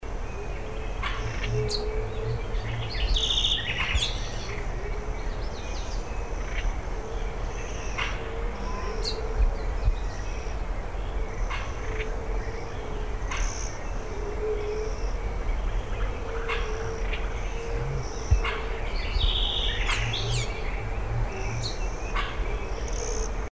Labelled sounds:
Crested Oropendola (Psarocolius decumanus)
- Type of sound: call
- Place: Reserva Los Besotes_Vereda Los Besotes (Cerro Los Besotes), municipio Valledupar, Cesar, Colombia
- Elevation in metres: 370
- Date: 2001-05-27 07:00